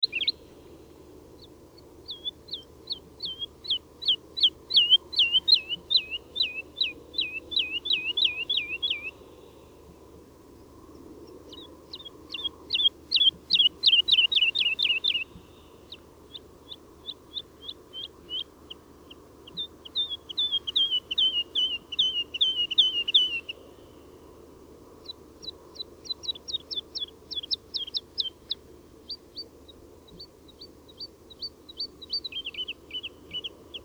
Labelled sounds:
Woodlark (Lullula arborea)
- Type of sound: song
- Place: Weißenburg-Gunzenhausen (near Dittenheim), Middle Franconia, Bavaria, Germany
- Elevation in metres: 420
- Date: 2013-03-30 06:00